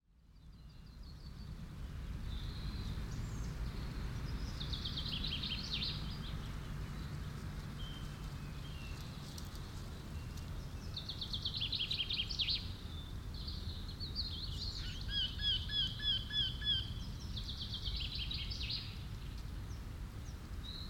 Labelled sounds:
Eurasian Wryneck (Jynx torquilla)
- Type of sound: song
- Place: Bro, Upplands-Bro Municipality, Stockholms län, Sweden
- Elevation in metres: 10
- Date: 2022-05-01 08:30